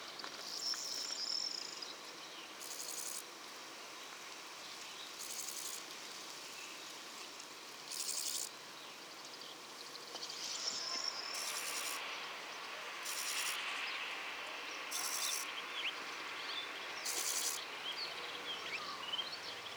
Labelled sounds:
Iberian Field Grasshopper (Chorthippus jacobsi)
- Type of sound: calling song
- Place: Somontano de Barbastro (near Radiquero), Huesca, Aragon, Spain
- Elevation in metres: 700
- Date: 2022-05-20 14:00